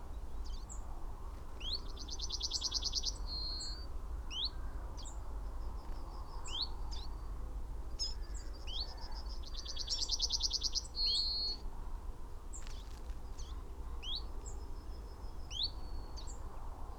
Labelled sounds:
Common Chiffchaff (Phylloscopus collybita)